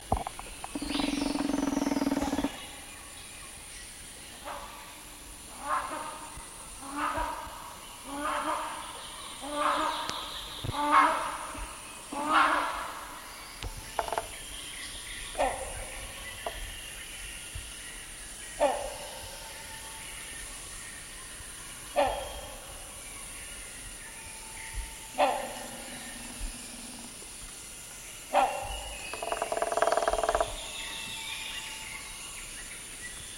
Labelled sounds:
Buff-necked Woodpecker (Meiglyptes tukki)
- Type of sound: drumming
- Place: Taman Negara National Park, Malaysia
- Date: 1998-05-21